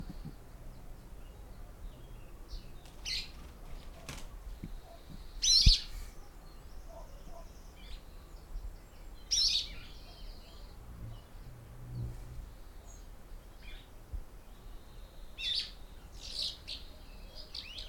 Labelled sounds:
Rock Sparrow (Petronia petronia)
- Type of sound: call
- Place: Monte Albo, Nuoro, Sardinia, Italy
- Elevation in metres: 850
- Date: 2011-05-12 8:00